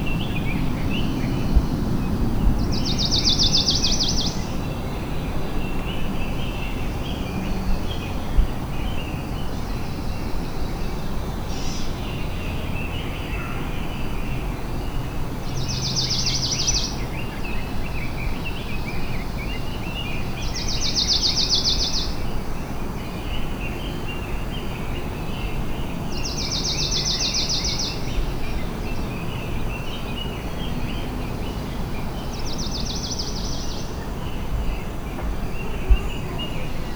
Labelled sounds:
Oahu Amakihi (Chlorodrepanis flava)
- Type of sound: song
- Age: adult
- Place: Halawa, Honolulu County, Hawaii, United States
- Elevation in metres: 420
- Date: 2022-03-16 12:30
- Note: Heard and saw many individuals while walking the 'Aeia Loop Trail. This audio captures at least two different individuals singing